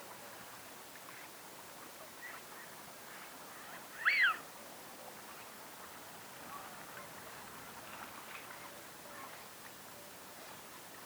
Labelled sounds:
Eurasian Wigeon (Mareca penelope)
- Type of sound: call